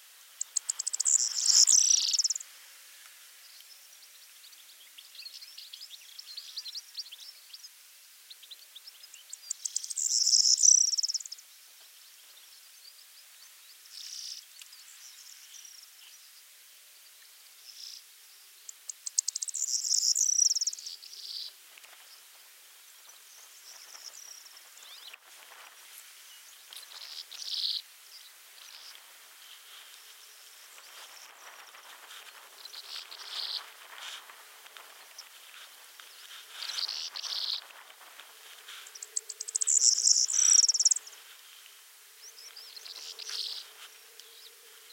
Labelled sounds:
Calandra Lark (Melanocorypha calandra)